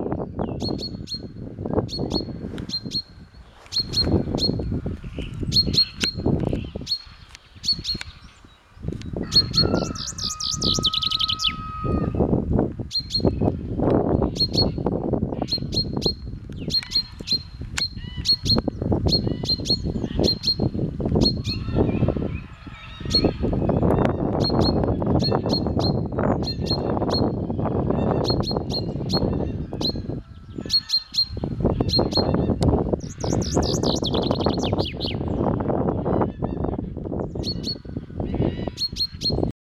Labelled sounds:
Common Chaffinch (Fringilla coelebs)